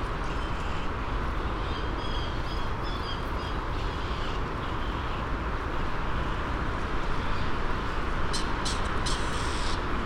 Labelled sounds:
Bonin Petrel (Pterodroma hypoleuca)